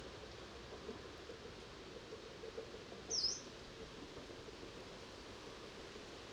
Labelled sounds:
Yellow-browed Warbler (Phylloscopus inornatus)
- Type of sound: call
- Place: Lauwersoog, Het Hogeland, Groningen, Netherlands
- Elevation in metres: 0
- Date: 2022-09-25 10:28
- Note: Recorder: Zoom H6 + Dodotronic Hi-Sound Stereo 4 x AOM-5024 Editing: Audacity (High-pass filter 250Hz/6dB)